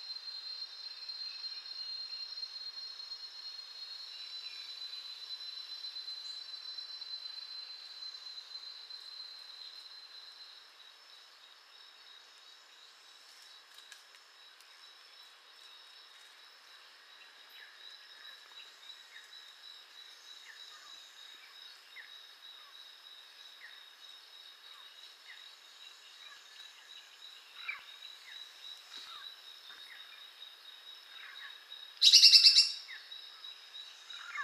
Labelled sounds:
Tschudi's Woodcreeper (Xiphorhynchus chunchotambo)
- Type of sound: call